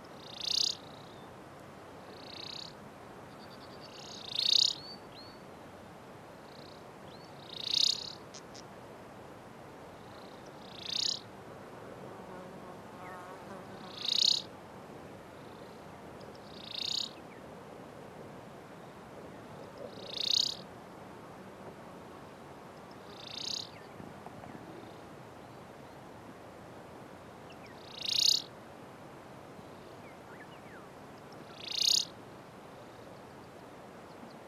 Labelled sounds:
Wailing Cisticola (Cisticola lais)
- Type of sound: call